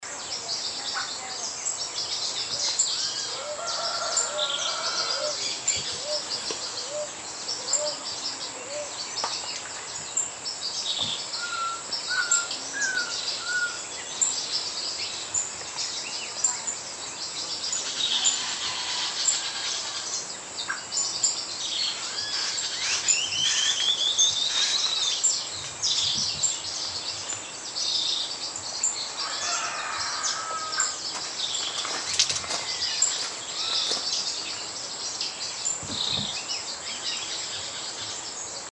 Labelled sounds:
Spectacled Parrotlet (Forpus conspicillatus)
- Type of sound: song
- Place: Finca Ecoturística San Javier, vereda Chucuni, Ibagué, Tolima, Colombia
- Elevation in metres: 700
- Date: 2021-07-16 08:30